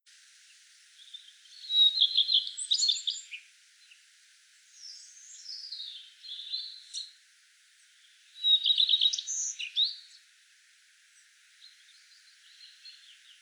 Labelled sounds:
Common Redstart (Phoenicurus phoenicurus)
- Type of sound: song
- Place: Baarn, Baarn, Utrecht, Netherlands
- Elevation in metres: 10
- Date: 2015-05-29 13:56